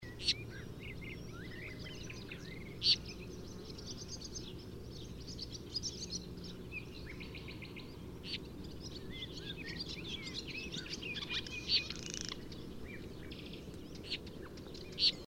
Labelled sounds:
Corn Bunting (Emberiza calandra)
- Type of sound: call
- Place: Navàs, El Bages, Catalunya, Spain
- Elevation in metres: 550
- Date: 2019-06-09 09:30